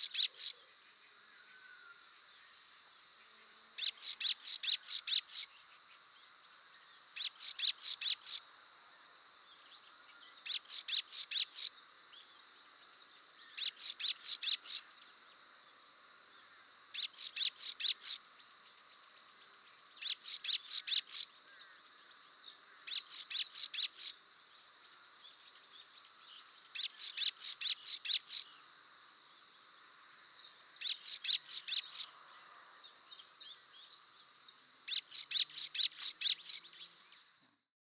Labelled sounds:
Japanese Tit (Parus minor)
- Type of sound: song